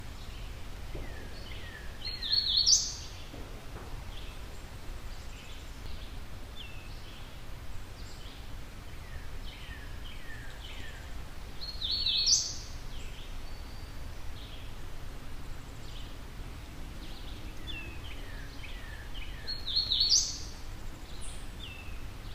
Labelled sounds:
Hooded Warbler (Setophaga citrina)
- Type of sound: song
- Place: Buffalo Township (near Sarver), Butler County, Pennsylvania, United States
- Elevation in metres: 320
- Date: 2016-06-07 15:30